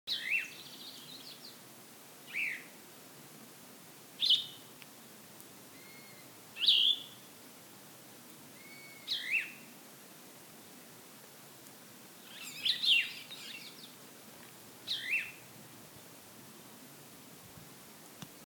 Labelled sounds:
Plumbeous Vireo (Vireo plumbeus)
- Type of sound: song
- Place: Madera Canyon, Santa Cruz Co., Arizona, United States
- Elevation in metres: 1500
- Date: 2013-06-01 11:30
- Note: Bird was about 20 feet away and actively nest building